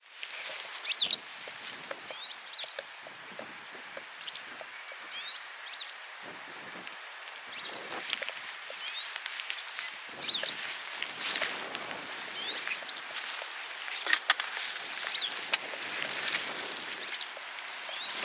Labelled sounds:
Western Yellow Wagtail (Motacilla flava)
- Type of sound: call
- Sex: female, male
- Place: Tazovsky, Tazovsky District, Yamalo-Nenetskiy, Russian Federation
- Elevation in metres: 30
- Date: 2017-07-05 11:10
- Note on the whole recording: Calls from breeding pair. Male with very short supercilium behind eye. Female with male-like plumage with prominent supercilium. Same birds as in XC675741